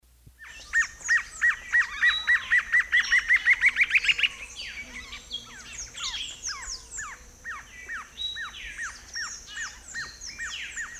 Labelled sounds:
Black-crested Antshrike (Sakesphorus canadensis)
- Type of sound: song
- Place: Boa Vista. Ilha São José, Brazil
- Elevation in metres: 70
- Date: 2001-07-11 07:55
- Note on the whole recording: pair singing - male 8m directly above mic, female a little further off